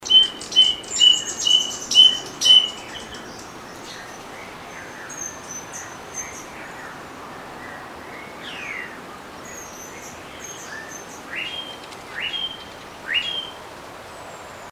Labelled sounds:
Melodious Blackbird (Dives dives)
- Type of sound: song
- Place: Hotel Bougainvillea, San Jose, Costa Rica
- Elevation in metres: 1200
- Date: 2012-06-29